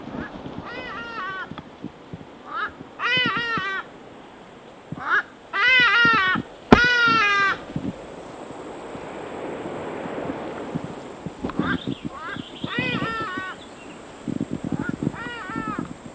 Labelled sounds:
Hadada Ibis (Bostrychia hagedash)
- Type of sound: call, song
- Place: Lazy Lagoon, Ras Kutani, Tanzania
- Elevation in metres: 5
- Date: 2011-12-11 12:00